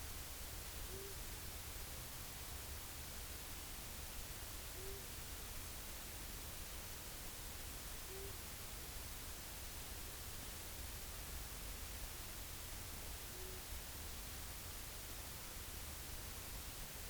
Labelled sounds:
Long-eared Owl (Asio otus)
- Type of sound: song